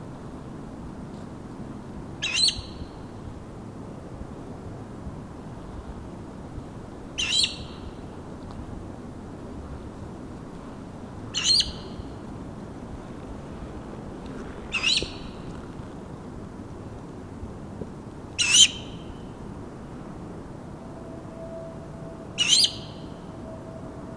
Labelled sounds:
Tawny Owl (Strix aluco)
- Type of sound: begging call
- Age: juvenile
- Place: Volkspark Schönholzer Heide (near Berlin), Berlin, Germany
- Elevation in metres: 50
- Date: 2022-04-22 21:11
- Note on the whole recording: Fledged juvenile capable flying. About 125m from where seen 4 days ago. Waited until it approached me and perched at 15m distance. Juvenile small tawny owl, rather thin. Judging by its development, specially its capacity for flying more than 100 m, it should be at least 70 days old. So hatched mid-February. Last year's owls were at this stage in mid-June, so last year hatched in April (XC655363). Directional microphone, windscreen, 100Hz low-cut filter. Normalized at -1dB